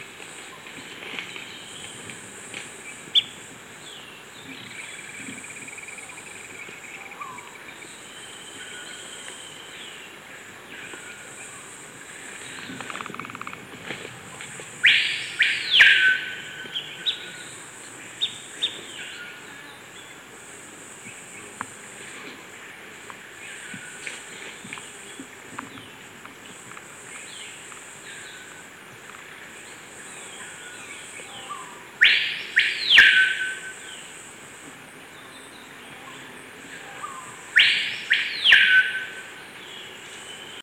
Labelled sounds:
Screaming Piha (Lipaugus vociferans)
- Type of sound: song